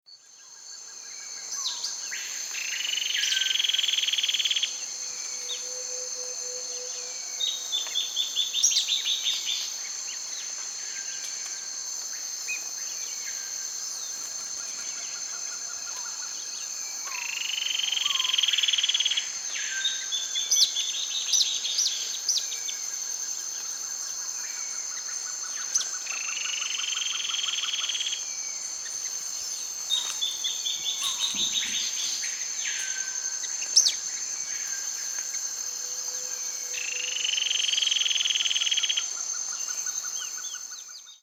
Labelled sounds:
Golden-collared Woodpecker (Veniliornis cassini)
- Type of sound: dawn song
- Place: Roura, Montagne Maripa, French Guiana
- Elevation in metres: 20
- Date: 2010-07-15 06:15